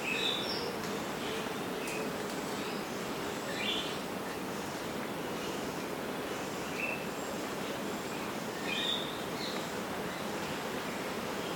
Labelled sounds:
Mariana Fruit Dove (Ptilinopus roseicapilla)
- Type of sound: song